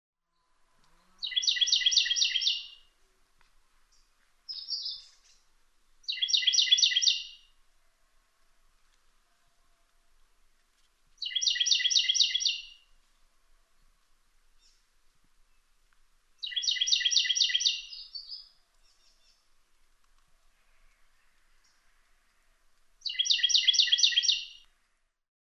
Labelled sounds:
Carolina Wren (Thryothorus ludovicianus)
- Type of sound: song
- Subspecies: albinucha
- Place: PN Yaxhá, Petén, Guatemala
- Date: 2024-02-20 08:00